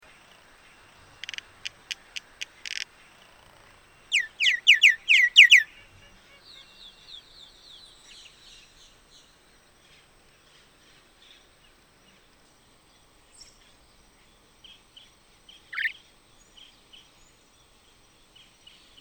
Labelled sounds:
Common Myna (Acridotheres tristis)
- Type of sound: call
- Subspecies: tristis
- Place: Kendall, Miami-Dade Co., Florida, United States
- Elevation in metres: 10
- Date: 2012-05-20 06:10
- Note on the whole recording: natural vocalization; calls from a pair of birds perched on the side of a building in an urban parking lot. These birds are part of the established south Florida population